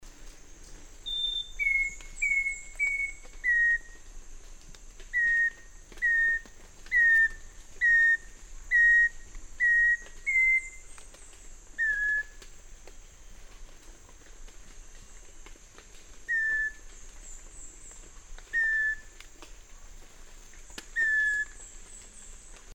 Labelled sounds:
Southern Nightingale-Wren (Microcerculus marginatus)
- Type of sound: song
- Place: Pousada Thaimaçu. Rio São Benedito, Brazil
- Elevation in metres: 170
- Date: 2003-04-11 07:54
- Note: Trail on right bank, 40 mins upstream from lodge - terra firme forest